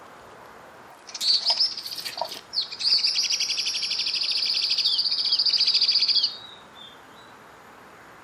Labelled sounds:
Grey Elaenia (Myiopagis caniceps)
- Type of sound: song
- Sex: female, male
- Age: adult
- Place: Parque Estadual Altamiro de Moura Pacheco, Goianápolis, Goiás, Brazil
- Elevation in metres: 800
- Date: 2022-08-19 7:59